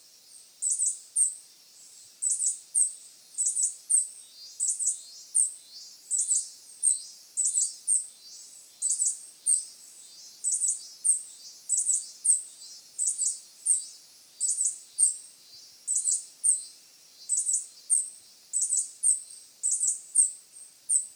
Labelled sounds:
Great-billed Hermit (Phaethornis malaris)
- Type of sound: song